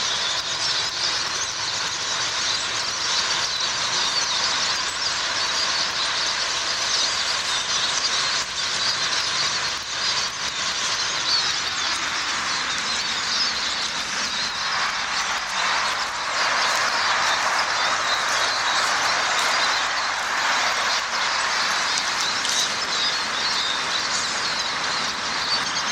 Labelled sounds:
Eurasian Siskin (Spinus spinus)
- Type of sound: call